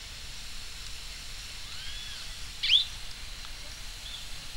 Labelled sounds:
Northern Scrub Flycatcher (Sublegatus arenarum)
- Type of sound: call
- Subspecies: orinocensis
- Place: Villa Lola area, Bolivar, Venezuela
- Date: 2003-08-08 08:00